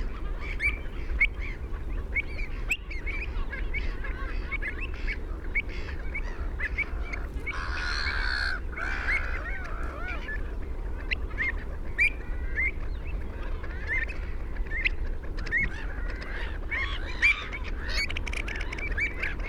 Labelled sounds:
Black-headed Gull (Chroicocephalus ridibundus)